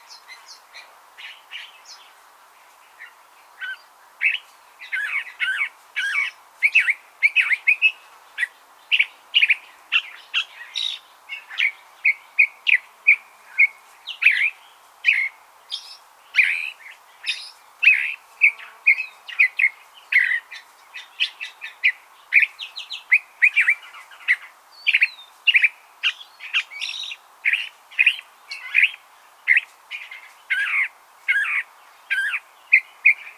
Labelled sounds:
California Thrasher (Toxostoma redivivum)
- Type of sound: song